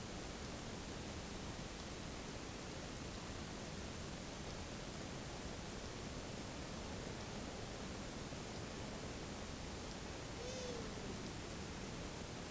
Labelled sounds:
Long-eared Owl (Asio otus)
- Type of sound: song